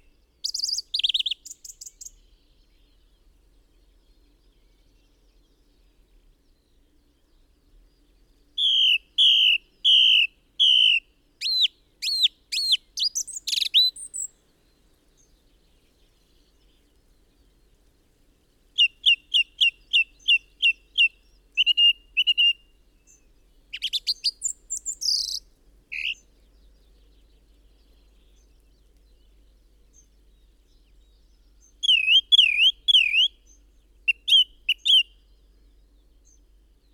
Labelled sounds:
Song Thrush (Turdus philomelos)
- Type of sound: song